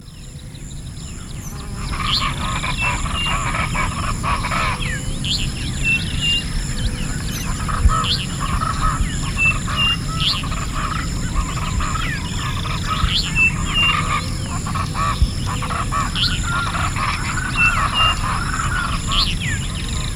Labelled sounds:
Striped Cuckoo (Tapera naevia)
- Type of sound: song
- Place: Guataparo area, Carabobo 500 -, Venezuela
- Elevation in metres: 800
- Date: 1995-04-23 07:00